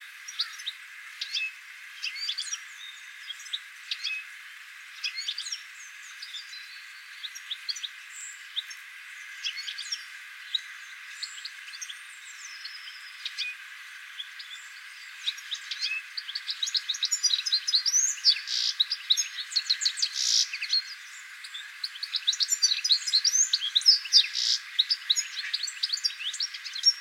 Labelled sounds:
European Goldfinch (Carduelis carduelis)
- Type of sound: song
- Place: Gießen (near Hungen), Gießen, Hessen, Germany
- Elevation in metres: 130
- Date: 2018-03-04 15:00
- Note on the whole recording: im Busch sitzend